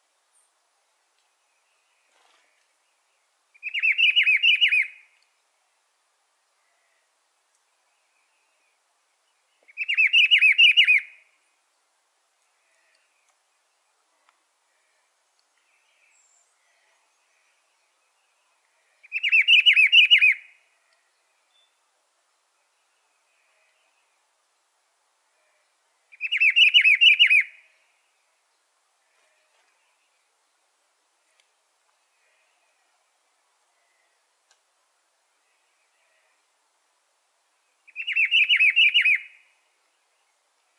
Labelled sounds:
Rufous-browed Peppershrike (Cyclarhis gujanensis)
- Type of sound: song
- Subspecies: ochrocephala
- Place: Urubici, Santa Catarina, Brazil
- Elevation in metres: 1610
- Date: 2022-07-20 09:00
- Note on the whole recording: Bass cut (-30db) and slight background noise reduction; slight increase in recording volume level before last two songs. Low, humid Araucaria forest on top of mountain ridge; lone bird high on young Araucaria pine